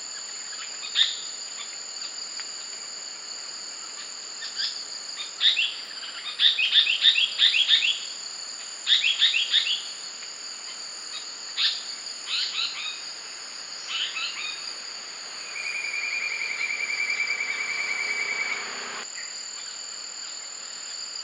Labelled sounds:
Blyth's Paradise Flycatcher (Terpsiphone affinis)